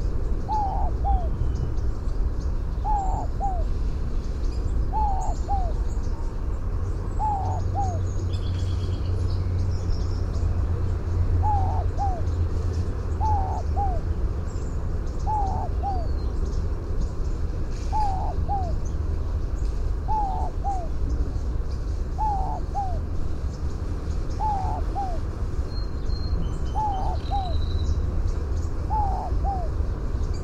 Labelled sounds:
Inca Dove (Columbina inca)
- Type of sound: song